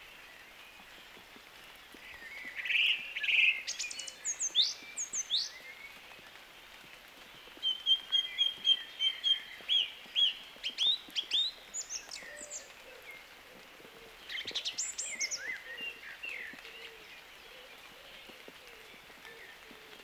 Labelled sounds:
Song Thrush (Turdus philomelos)
- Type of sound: song